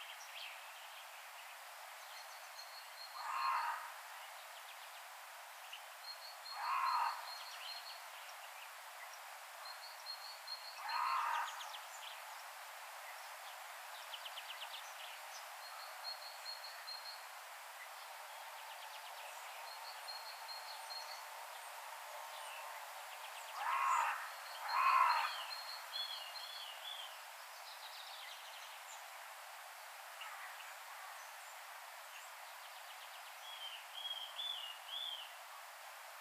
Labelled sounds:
Carrion Crow (Corvus corone)
- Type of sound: call